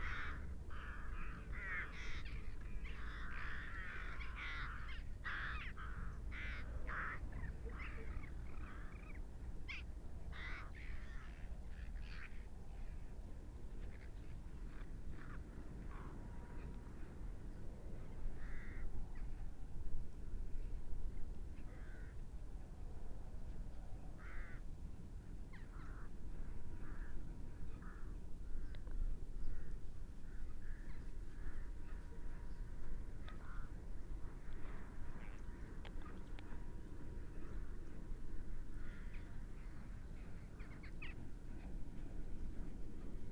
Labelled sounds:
Rook (Corvus frugilegus)